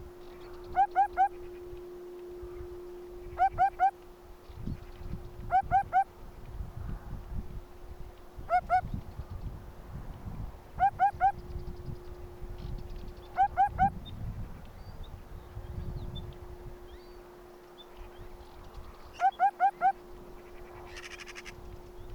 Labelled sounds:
Eurasian Hoopoe (Upupa epops)